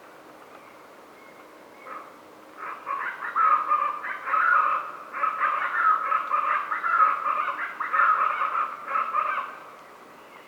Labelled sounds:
Plain Chachalaca (Ortalis vetula)
- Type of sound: song
- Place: Santuario Bosque de Niebla, Mexico
- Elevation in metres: 1400
- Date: 2016-04-12 06:30